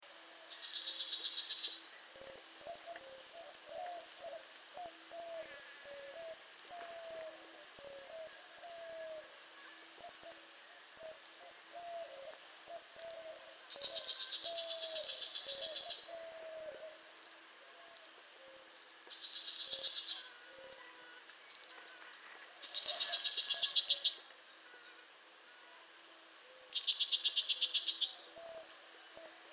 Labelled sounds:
Black-tailed Gnatcatcher (Polioptila melanura)
- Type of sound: song
- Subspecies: lucida
- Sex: male
- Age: adult
- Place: Zona de Restauración Laguna Grande, Baja California, Mexico
- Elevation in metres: 10
- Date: 2021-05-14 15:03
- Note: 8-10 m up in medium-stature regenerating cottonwoods